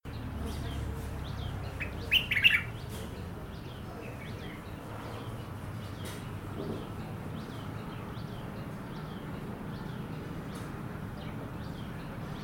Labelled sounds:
Dark-capped Bulbul (Pycnonotus tricolor)
- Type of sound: song
- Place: Fort Portal, Kabarole, Western Region, Uganda
- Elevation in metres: 1500
- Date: 2023-07-08 08:00